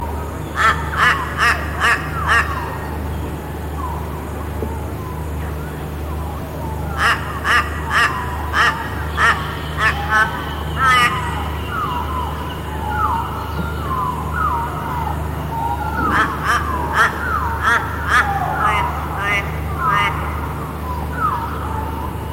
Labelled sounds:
Torresian Crow (Corvus orru)
- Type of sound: song
- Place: Tangguh, West Papua, Indonesia
- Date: 2002-03-31 06:55